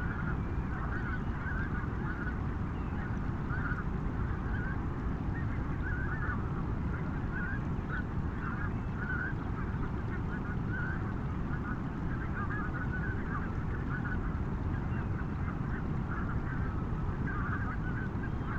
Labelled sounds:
Pink-footed Goose (Anser brachyrhynchus)